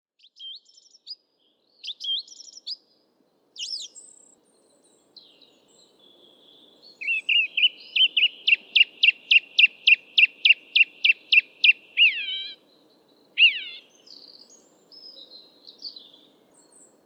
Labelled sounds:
Song Thrush (Turdus philomelos)
- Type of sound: song
- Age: adult
- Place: Arrondissement d'Argelès-Gazost (near Lourdes), Hautes-Pyrénées, Occitanie, France
- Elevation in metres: 440
- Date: 2024-03-13 08:46
- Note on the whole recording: With a lot of variations